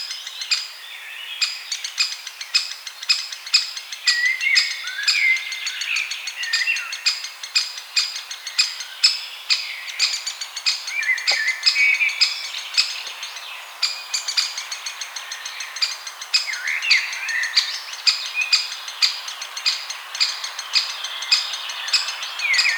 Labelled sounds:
Great Spotted Woodpecker (Dendrocopos major)
- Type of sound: begging call